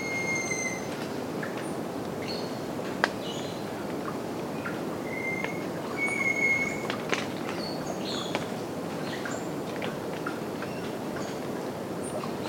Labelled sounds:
Red-bellied Grackle (Hypopyrrhus pyrohypogaster)